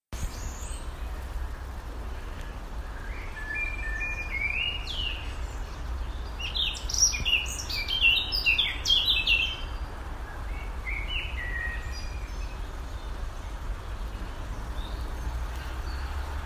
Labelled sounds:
Eurasian Blackcap (Sylvia atricapilla)
- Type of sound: song
- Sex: male
- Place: Mittelsachsen (near Freiberg), Chemnitz, Sachsen, Germany
- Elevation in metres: 480
- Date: 2020-05-06 11:35
- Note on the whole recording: Same location as XC555799, in fact less than two metres away on an adjacent tree. It was a male bird as indicated by the black cap